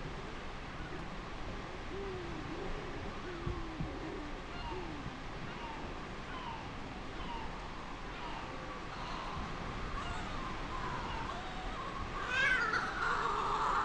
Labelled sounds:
Balearic Shearwater (Puffinus mauretanicus)